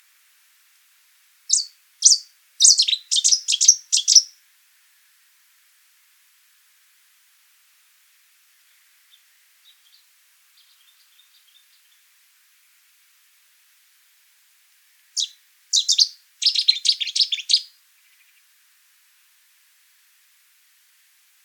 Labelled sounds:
Cetti's Warbler (Cettia cetti)
- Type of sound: song
- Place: Etang du Bagnes, Languedoc-Rousillon, France
- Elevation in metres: 0
- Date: 2021-10-05 09:00